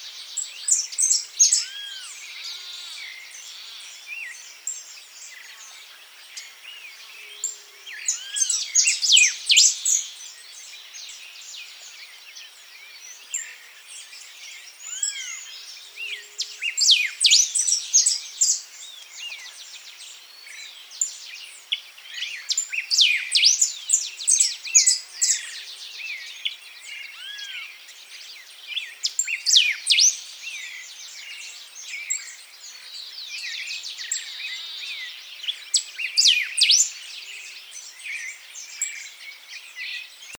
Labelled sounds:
Saffron Finch (Sicalis flaveola)
- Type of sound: song